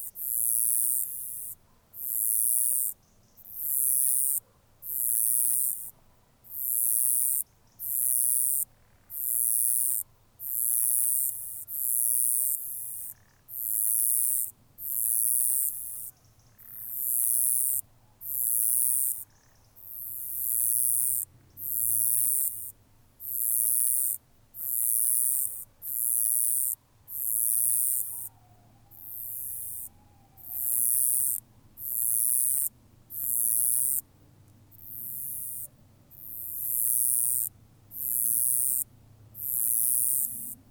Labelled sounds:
Rough Saddle Bush-cricket (Uromenus rugosicollis)
- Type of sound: calling song